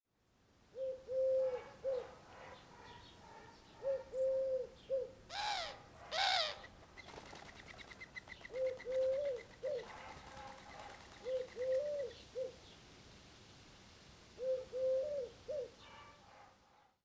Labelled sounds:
Eurasian Collared Dove (Streptopelia decaocto)
- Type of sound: flight call, song
- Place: Gmina Krzemieniewo (near Bojanice), leszczyński, wielkopolskie, Poland
- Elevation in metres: 100
- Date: 2021-08-07 06:24
- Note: Countryside. ZOOM H5